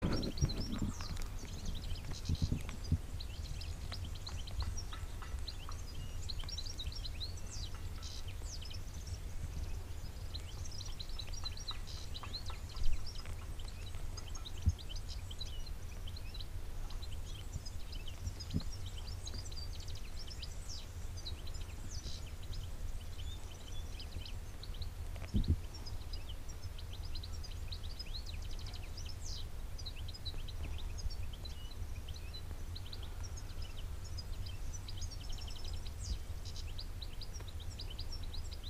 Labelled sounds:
European Goldfinch (Carduelis carduelis)
- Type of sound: song, subson
- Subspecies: parva
- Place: lora del río, sevilla, andalucía, Spain
- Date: 2014-03-22